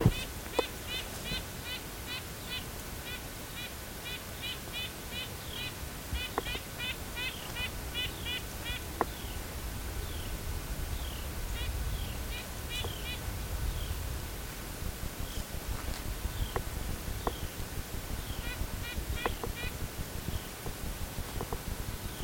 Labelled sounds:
Red-breasted Nuthatch (Sitta canadensis)
- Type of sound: call
- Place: Sandy Hook, Monmouth Co., NJ, United States
- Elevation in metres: 0
- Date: 2021-02-12 07:30
- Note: Feeding in Pines